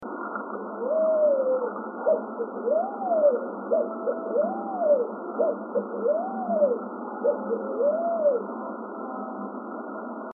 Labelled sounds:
Pale-vented Pigeon (Patagioenas cayennensis)
- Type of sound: song
- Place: Finca San Jorge, Morelia/Caquetá, Colombia
- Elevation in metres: 240
- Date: 2020-04-17 17:30